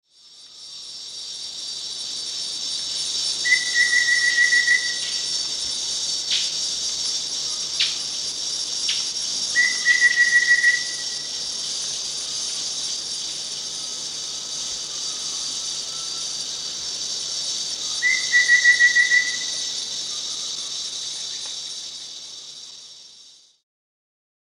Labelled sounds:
Rufous-fronted Babbler (Cyanoderma rufifrons)
- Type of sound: song
- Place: Danum Valley, Sabah, Borneo, Malaysia
- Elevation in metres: 240